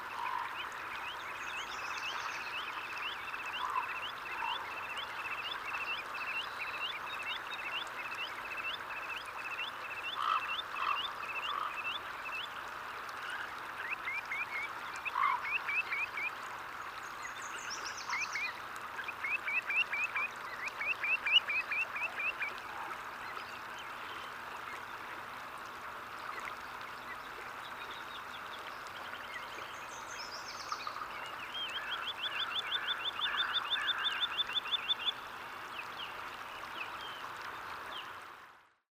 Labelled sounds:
Spotted Sandpiper (Actitis macularius)